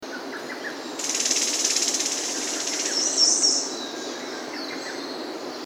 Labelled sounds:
Izu Thrush (Turdus celaenops)
- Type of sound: call
- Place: Miyake-jima, lakeside (2), Japan
- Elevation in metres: 60
- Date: 2013-06-19 08:13